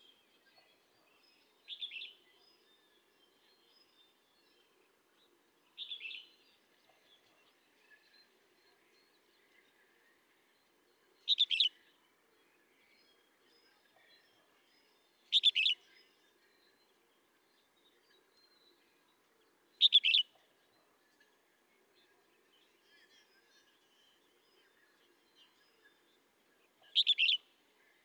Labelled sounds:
Red-whiskered Bulbul (Pycnonotus jocosus)